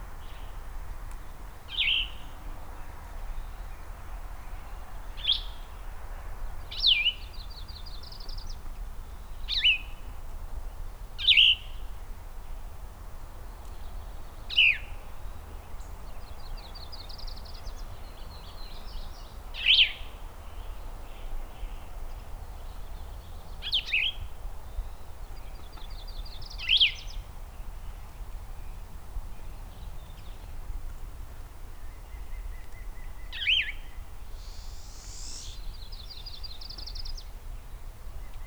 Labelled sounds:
Plumbeous Vireo (Vireo plumbeus)
- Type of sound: song
- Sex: male
- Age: adult
- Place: Cibola National Forest, New Mexico, United States
- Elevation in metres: 2200
- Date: 2023-05-03 10:30
- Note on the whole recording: Male singing from open mixed woodland